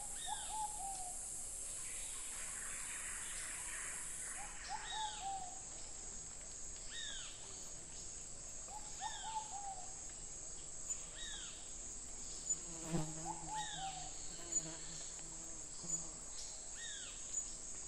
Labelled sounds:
Ruddy Pigeon (Patagioenas subvinacea)
- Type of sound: song